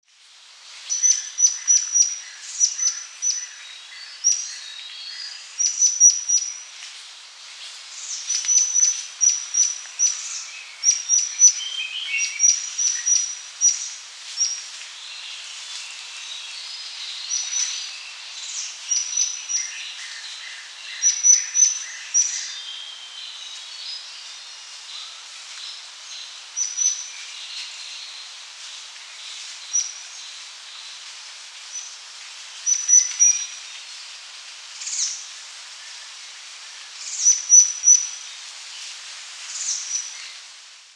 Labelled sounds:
Long-tailed Sibia (Heterophasia picaoides)
- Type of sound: song
- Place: Mishmi, India
- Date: 2010-03-29